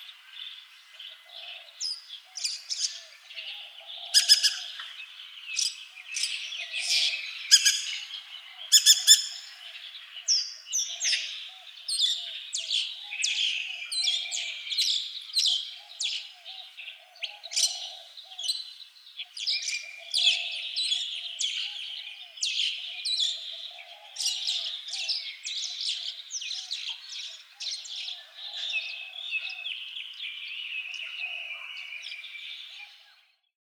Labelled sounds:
Red-billed Starling (Spodiopsar sericeus)